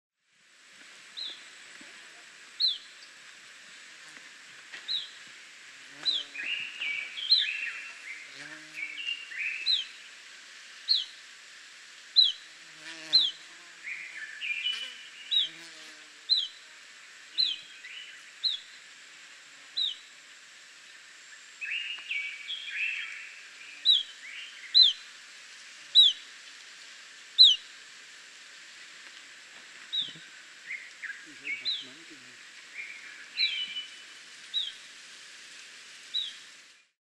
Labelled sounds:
Amethyst Sunbird (Chalcomitra amethystina)
- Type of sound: song
- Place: Kasanka National Park, Northern Province, Zambia
- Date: 2016-09-21 16:30